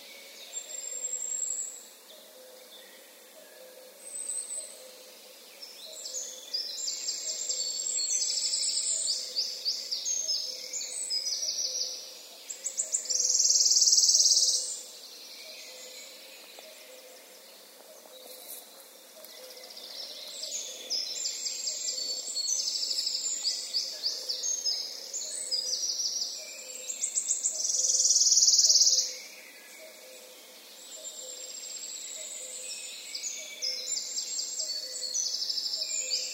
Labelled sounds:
Wood Warbler (Phylloscopus sibilatrix)
- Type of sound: song